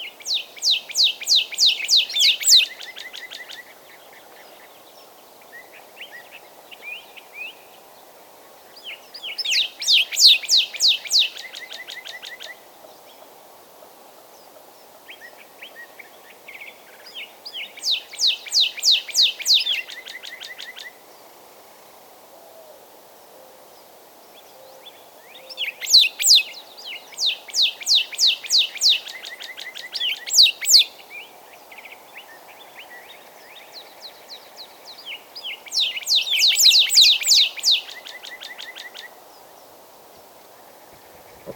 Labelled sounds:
Northern Cardinal (Cardinalis cardinalis)